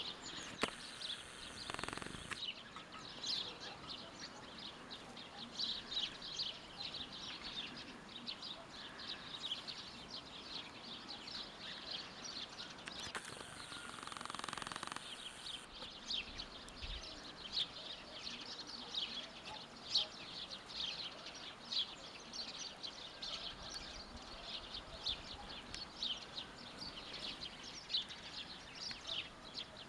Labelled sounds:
House Sparrow (Passer domesticus)